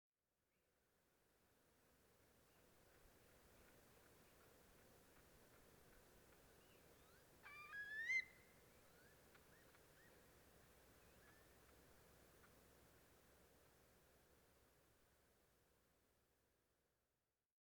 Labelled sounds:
Eurasian Curlew (Numenius arquata)
- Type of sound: nocturnal flight call
- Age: adult
- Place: Rùm, Highland Council, Scotland, United Kingdom
- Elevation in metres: 10
- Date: 2022-03-17 00:23